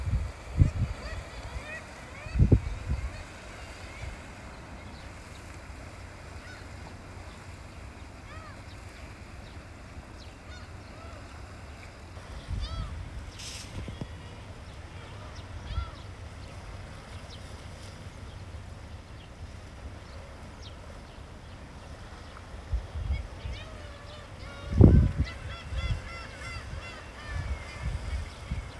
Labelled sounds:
Black-tailed Gull (Larus crassirostris)
- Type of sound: call
- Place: Beiji Island, Wenzhou, Zhejiang, China
- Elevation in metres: 70
- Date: 2023-06-29 10:00